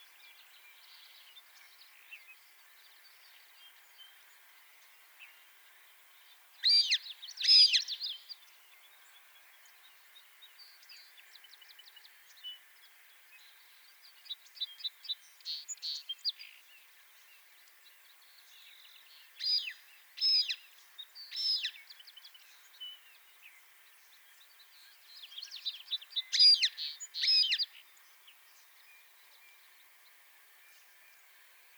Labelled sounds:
Northern Harrier (Circus hudsonius)
- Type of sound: call